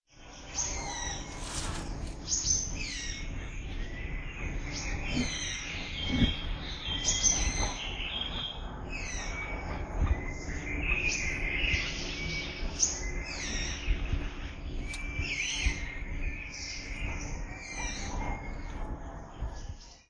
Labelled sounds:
Streak-breasted Bulbul (Hypsipetes siquijorensis)
- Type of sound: call
- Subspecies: monticola
- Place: Tabunan, Cebu, Philippines
- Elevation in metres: 500
- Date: 2014-03-02 08:30